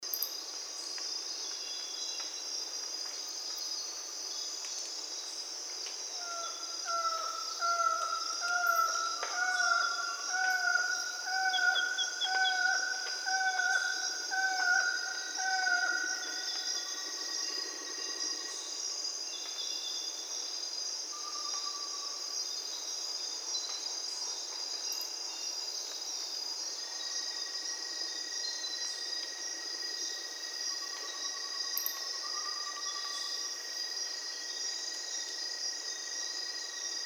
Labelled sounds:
Slaty-backed Forest Falcon (Micrastur mirandollei)
- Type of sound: song
- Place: ZF2 km 34, 80km north of Manaus, Brazil
- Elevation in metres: 110
- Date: 2012-06-05 07:30